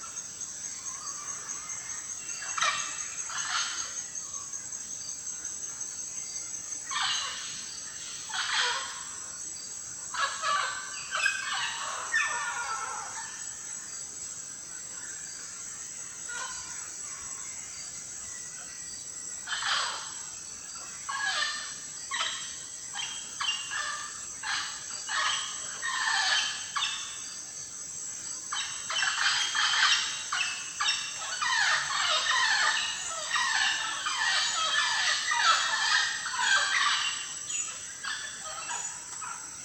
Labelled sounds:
Southern Mealy Amazon (Amazona farinosa)
- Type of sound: song